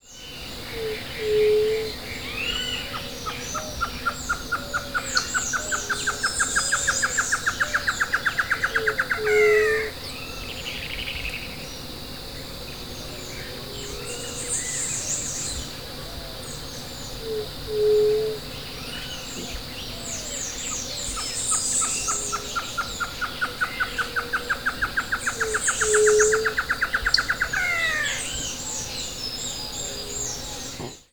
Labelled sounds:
Great Antshrike (Taraba major)
- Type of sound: song
- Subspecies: major
- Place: Estrada do Sobradão, Rio Claro, São Paulo, Brazil
- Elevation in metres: 550
- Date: 2019-09-29 08:00